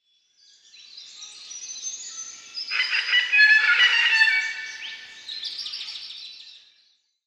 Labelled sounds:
Black Currawong (Strepera fuliginosa)
- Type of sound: call
- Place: Liffey, Tasmania, Australia
- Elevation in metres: 440
- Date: 2014-11-20 07:00